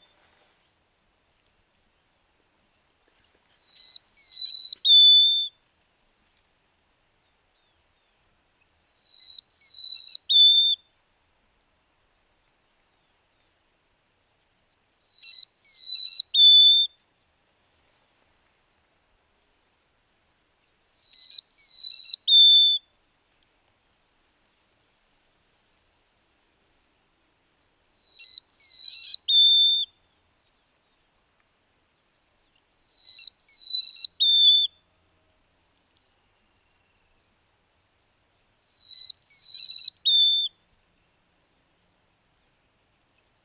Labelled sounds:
Buff-breasted Mountain Tanager (Dubusia taeniata)
- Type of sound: song